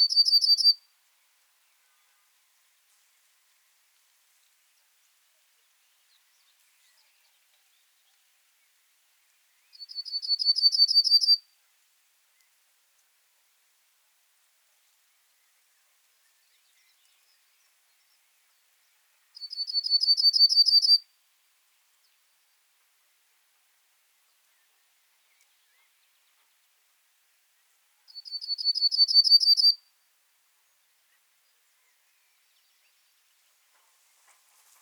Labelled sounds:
Yellowhammer (Emberiza citrinella)
- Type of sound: song